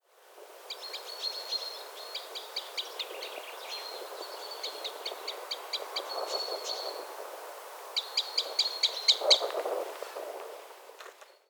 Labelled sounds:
Green Sandpiper (Tringa ochropus)
- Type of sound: flight call
- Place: Saltfjärden, Kirkkonummi, Uusimaa, Finland
- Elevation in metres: 0
- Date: 2017-04-24 19:22